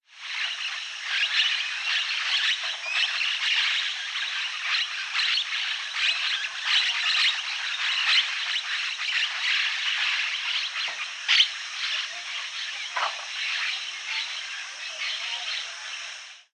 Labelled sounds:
Blue-headed Parrot (Pionus menstruus)
- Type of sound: ID certainty 100%. (Archiv. tape 544 side A track 42 seq. A)